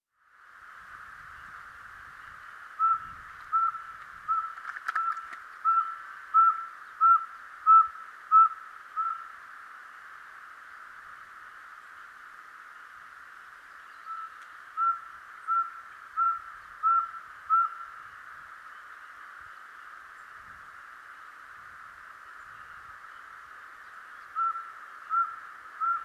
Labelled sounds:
Yungas Pygmy Owl (Glaucidium bolivianum)
- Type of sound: song
- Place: Abra Barra Negro, Amazonas, Peru
- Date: 2008-01-07 13:30